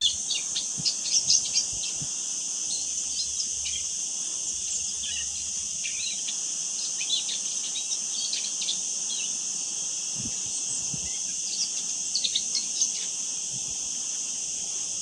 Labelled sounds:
Western Olivaceous Warbler (Iduna opaca)
- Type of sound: song
- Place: Tisbilene, Djemaa Beni Habibi, Wilaya de Jijel, Algeria
- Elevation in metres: 500
- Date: 2017-07-06 07:06